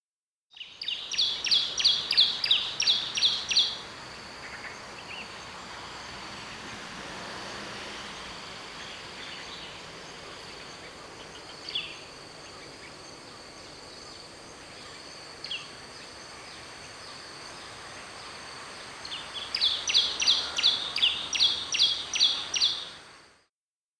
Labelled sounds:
Bar-winged Prinia (Prinia familiaris)
- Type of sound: call
- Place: Sumatra, Kabupaten Pelalawan, Riau, Indonesia
- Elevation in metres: 10
- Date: 2019-02-16 08:30